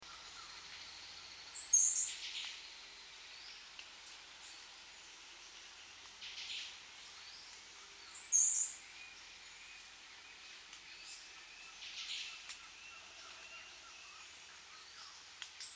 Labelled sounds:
Uniform Finch (Haplospiza unicolor)
- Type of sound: song
- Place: Intervales State Park. Residential area, Brazil
- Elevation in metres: 850
- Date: 2002-08-12 07:04
- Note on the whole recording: secondary montane forest